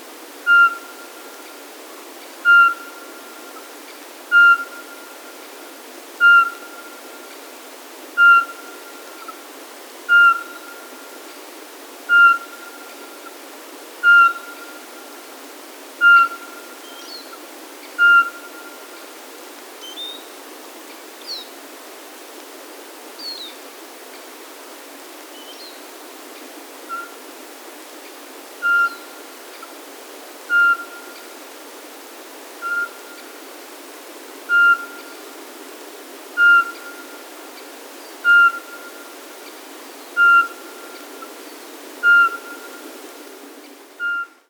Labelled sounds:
Eurasian Pygmy Owl (Glaucidium passerinum)
- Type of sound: song